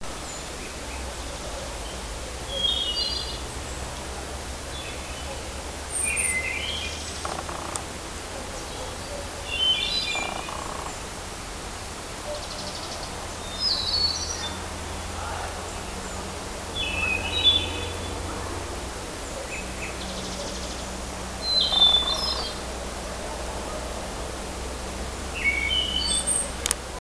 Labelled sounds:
Ruddy-capped Nightingale-Thrush (Catharus frantzii)
- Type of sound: song
- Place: Astillero Municipal De San Pedro Sacatepéquez, San Marcos., Guatemala
- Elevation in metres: 2400
- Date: 2015-06-28 18:00